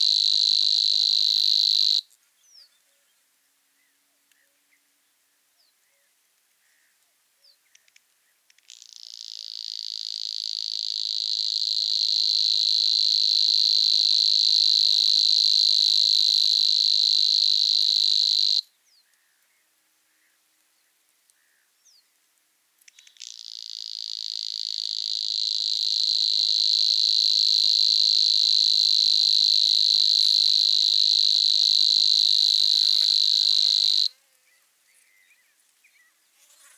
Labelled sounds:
Savi's Warbler (Locustella luscinioides)
- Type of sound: song